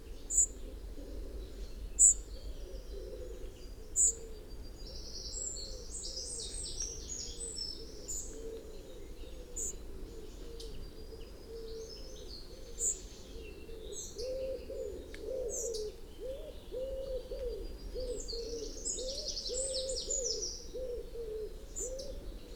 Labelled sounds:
Spotted Flycatcher (Muscicapa striata)
- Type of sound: call